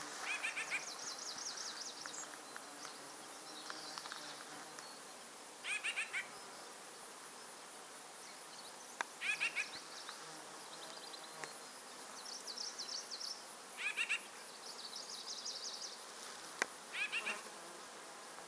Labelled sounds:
White-winged Grosbeak (Mycerobas carnipes)
- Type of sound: call